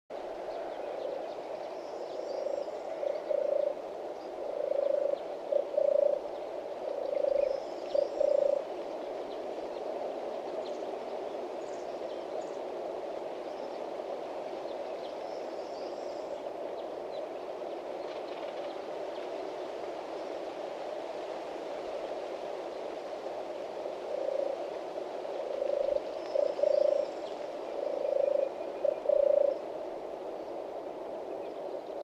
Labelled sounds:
European Turtle Dove (Streptopelia turtur)
- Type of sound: song
- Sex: male
- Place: loma del acebuchal, sevilla, andalucía, Spain
- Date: 2015-05-23
- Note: Muy filtrado por mi amigo Jesús López y con una subida de volumen. El canto de esta ave es difícil de grabar sin micros parabólicos. Este lugar es un antiguo vertedero de residuos tóxicos, sobre todo uralita, que se ha restaurado creando una plantación de árboles variados y una laguna